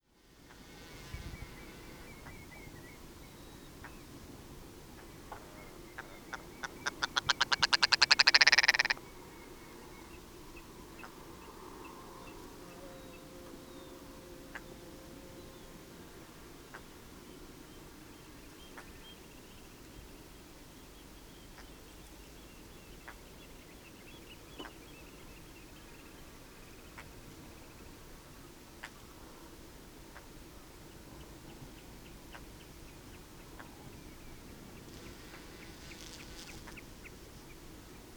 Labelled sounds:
Willow Ptarmigan (Lagopus lagopus)
- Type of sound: call, song
- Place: Gisløy, Øksnes, Nordland, Norway
- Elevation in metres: 10
- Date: 2021-06-11 22:10
- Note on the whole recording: Long recording of a territorial pair. The male is constantly calling and let out 6 songstrophes during the 12 minutes of recording time. The female produces these soft 'khorr' calls; 11:31